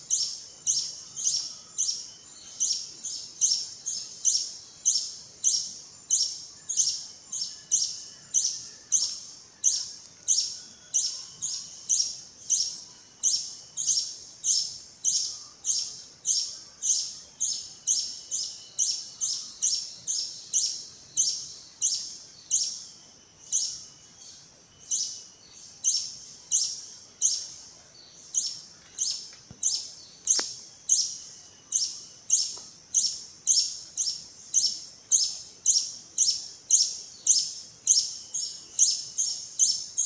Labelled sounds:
Long-billed Hermit (Phaethornis longirostris)
- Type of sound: song